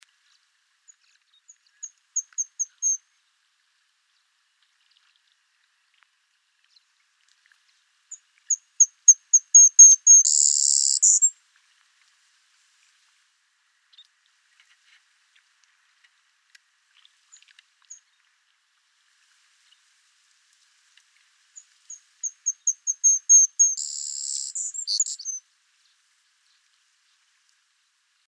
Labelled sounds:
Savannah Sparrow (Passerculus sandwichensis)
- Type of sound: song
- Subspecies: atratus
- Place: Guásimas, Guaymas, Sonora, Mexico
- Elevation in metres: 0
- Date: 2018-05-08 11:33
- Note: from 4m up on a mangrove at the edge of the bay; individual no 4 recorded here; Large-billed (atratus)